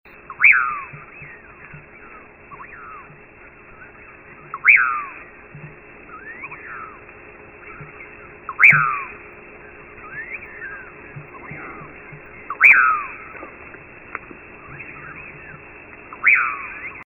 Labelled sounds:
Pauraque (Nyctidromus albicollis)
- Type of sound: song
- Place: Rancho Loreto, San Fernando, Tamaulipas, Mexico
- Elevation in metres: 50
- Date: 2008-10-03 10:30